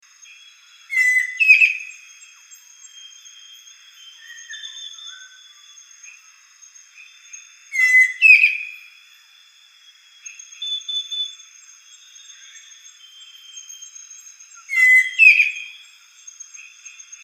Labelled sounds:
Hook-billed Kingfisher (Melidora macrorrhina)
- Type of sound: song
- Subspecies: macrorrhina
- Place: Batanta Island, Indonesia
- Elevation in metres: 40
- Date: 2009-08-03